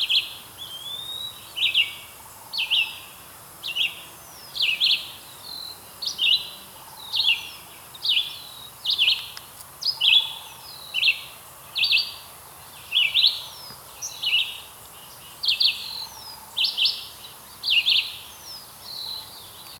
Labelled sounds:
Red-eyed Vireo (Vireo olivaceus)
- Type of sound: song